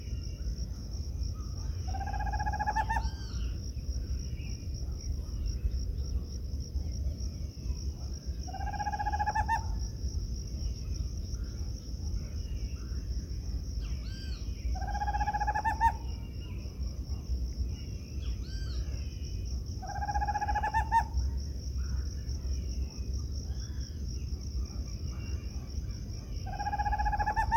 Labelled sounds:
Tropical Screech Owl (Megascops choliba)
- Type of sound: song
- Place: Near Eclusa, Capão do Leão, Rio Grande do Sul, Brazil
- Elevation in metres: 10
- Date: 2019-10-01 19:00